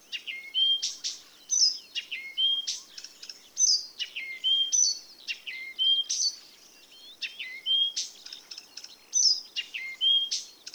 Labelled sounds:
Blyth's Reed Warbler (Acrocephalus dumetorum)